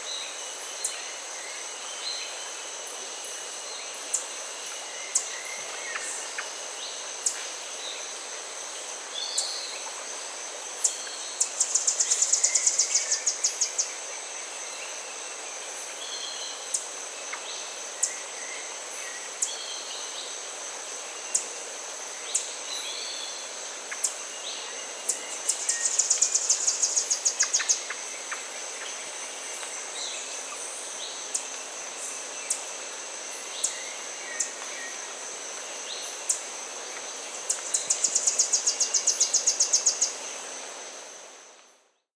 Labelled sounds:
Golden-hooded Tanager (Stilpnia larvata)